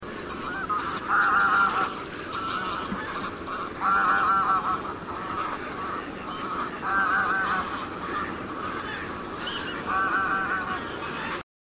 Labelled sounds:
Greylag Goose (Anser anser)
- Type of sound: call
- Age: adult
- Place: Birieux, Ain, Auvergne-Rhône-Alpes, France
- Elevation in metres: 280
- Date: 2019-10-20 08:00